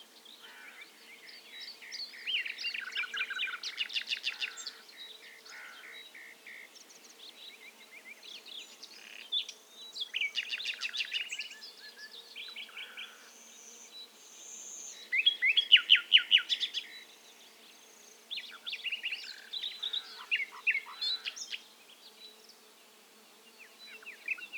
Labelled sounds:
Common Nightingale (Luscinia megarhynchos)
- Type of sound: song